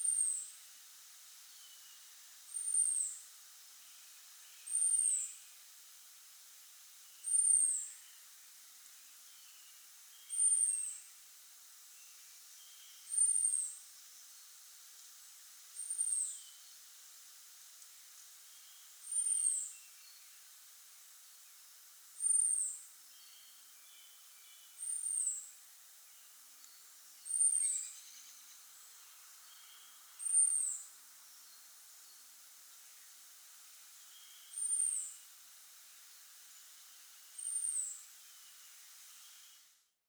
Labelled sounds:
American Robin (Turdus migratorius)
- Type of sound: alarm call